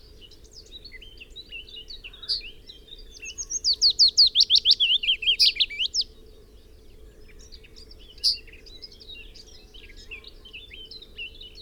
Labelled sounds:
Willow Warbler (Phylloscopus trochilus)
- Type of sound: song